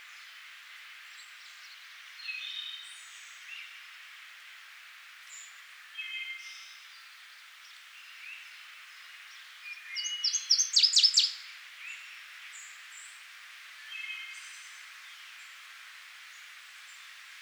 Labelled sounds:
Northern Waterthrush (Parkesia noveboracensis)
- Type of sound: song